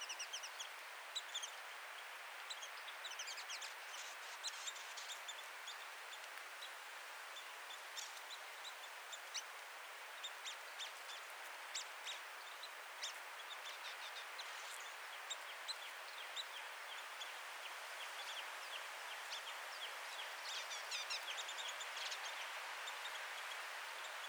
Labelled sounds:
Brown-headed Nuthatch (Sitta pusilla)
- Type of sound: call